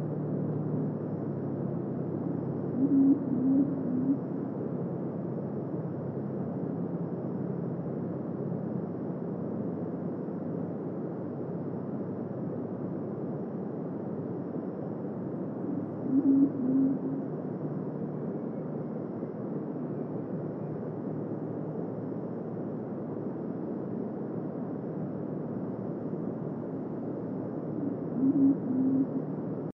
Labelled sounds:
Pink-bellied Imperial Pigeon (Ducula poliocephala)
- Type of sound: song